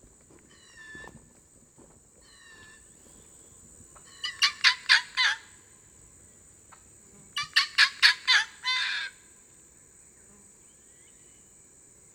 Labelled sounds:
Red-throated Caracara (Ibycter americanus)